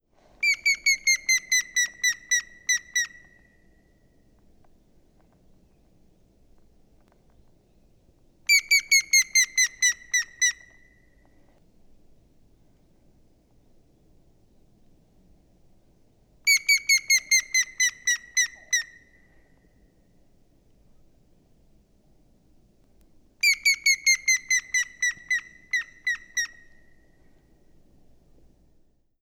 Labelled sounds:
Grey-headed Woodpecker (Picus canus)
- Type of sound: song
- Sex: male
- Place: Bäcksjön, Umeå, Västerbottens län, Sweden
- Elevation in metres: 70
- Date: 2019-03-07 09:00